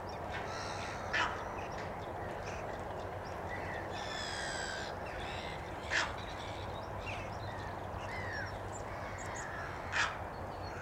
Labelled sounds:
Little Egret (Egretta garzetta)
- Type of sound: call
- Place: Harper's Island, County Cork, Ireland
- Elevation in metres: 0
- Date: 2020-09-20 10:00
- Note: one of a few birds interacting at Harper's island, ls-p1, em172